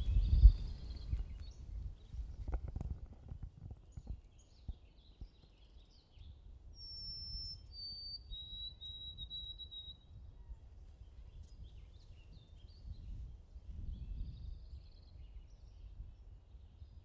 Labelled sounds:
White-throated Sparrow (Zonotrichia albicollis)